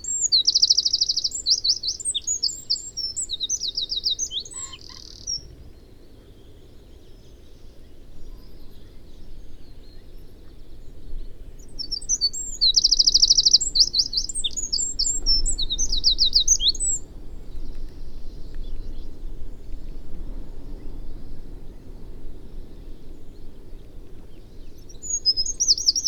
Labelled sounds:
Eurasian Wren (Troglodytes troglodytes)
- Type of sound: song